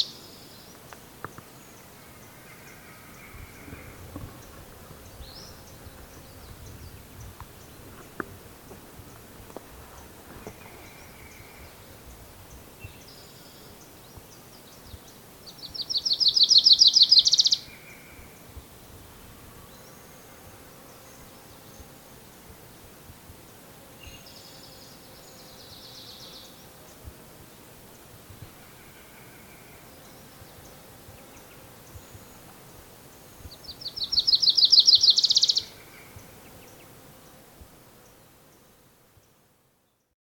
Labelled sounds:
Grace's Warbler (Setophaga graciae)
- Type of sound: song